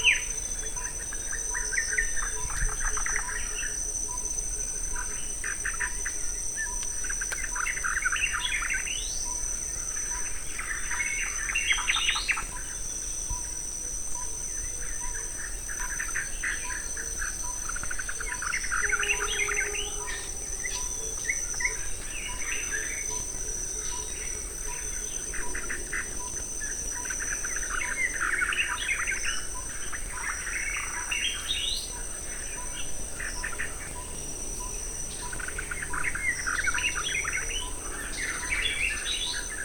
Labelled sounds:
Western Nicator (Nicator chloris)
- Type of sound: song